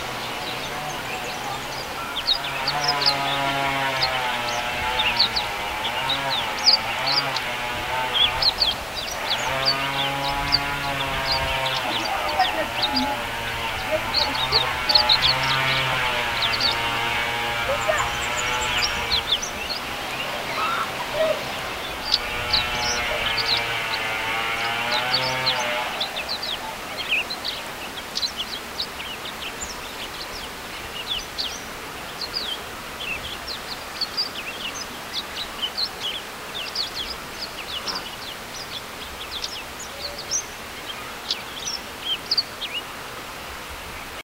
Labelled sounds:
Yellow-fronted Canary (Crithagra mozambica)
- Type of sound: song